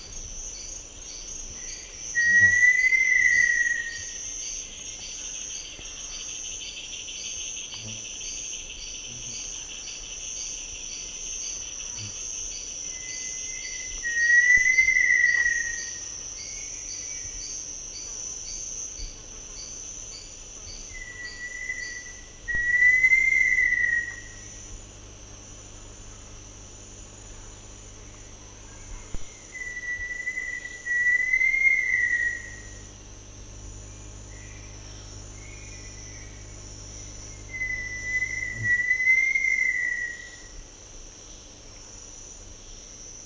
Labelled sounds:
Little Tinamou (Crypturellus soui)
- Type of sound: call
- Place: Noel Kempff Mercado National Park, Huanchaca Dos, Bolivia
- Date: 2002-11-12 17:38
- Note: Distance to mike: 45 m. series of calls. Habitat: Evergreen lowland forest, Gallery forest. Ref: NKM08A72